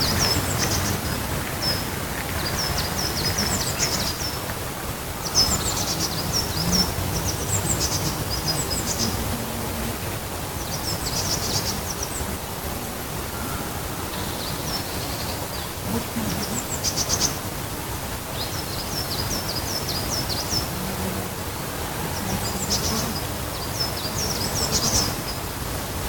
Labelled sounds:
Coal Tit (Periparus ater)
- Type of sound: song